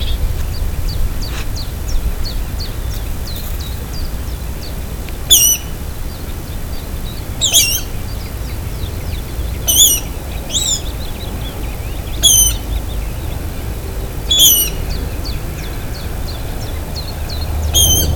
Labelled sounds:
Water Rail (Rallus aquaticus)